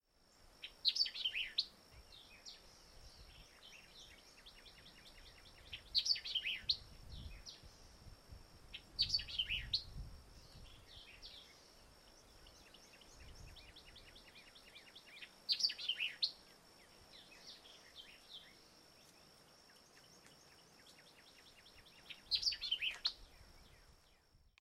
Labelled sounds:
White-eyed Vireo (Vireo griseus)
- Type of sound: song
- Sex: male
- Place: Aransas NWR, Aransas Co.TX, United States
- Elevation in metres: 0
- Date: 2017-04-07 08:30
- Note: Singing above my head in medium-sized deciduous trees. Eating as it was singing. Habitat: deciduous trees and brush along a marsh. Weather: mild, sunny